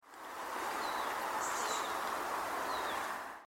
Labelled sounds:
Eurasian Siskin (Spinus spinus)
- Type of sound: flight call
- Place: Estuário do Âncora, Caminha, Viana do Castelo, Portugal
- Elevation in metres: 0
- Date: 2022-12-03 09:38